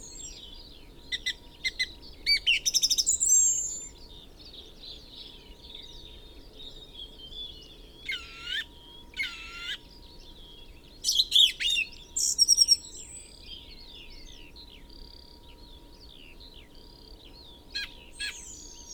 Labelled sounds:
Song Thrush (Turdus philomelos)
- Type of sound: song